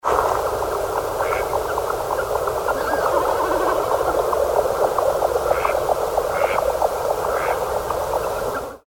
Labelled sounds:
Jack Snipe (Lymnocryptes minimus)
- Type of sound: song
- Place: Nynäshamn Municipality, Stockholms län, Sweden
- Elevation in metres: 30
- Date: 2020-05-05 22:00